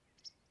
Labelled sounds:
White Wagtail (Motacilla alba)
- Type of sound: call
- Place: Gmina Góra (near Radosław), górowski, Dolnośląskie, Poland
- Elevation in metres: 80
- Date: 2021-04-04 07:12
- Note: Large meadow complex in small river valley. Hydrotechnical building. Recorder Zoom H1N. No edit